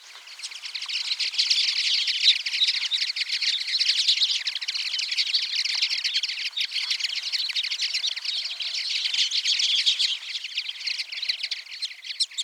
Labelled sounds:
Common Linnet (Linaria cannabina)
- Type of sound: flight call, big flock
- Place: Rogliano, Haute-Corse, Corse, France
- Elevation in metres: 0
- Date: 2019-04-16 07:00